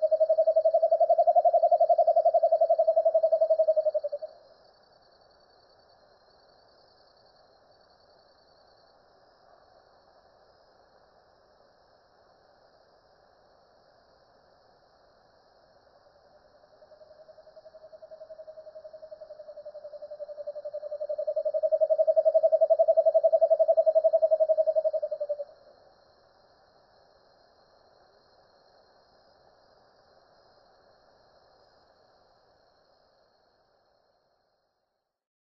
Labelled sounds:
Yungas Screech Owl (Megascops hoyi)
- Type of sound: song